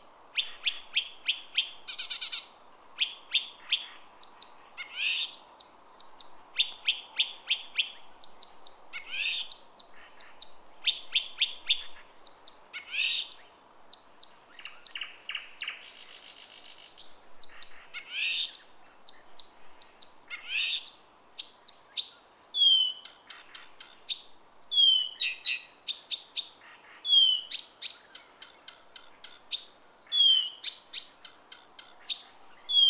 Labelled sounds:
Blyth's Reed Warbler (Acrocephalus dumetorum)